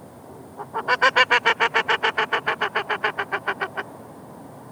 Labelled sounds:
Chestnut Teal (Anas castanea)
- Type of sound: call
- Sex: male
- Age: adult
- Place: Kyeemagh, Rockdale City Council, New South Wales, Australia
- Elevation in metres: 0
- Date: 2021-09-08 06:00
- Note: Typical 'laughing' call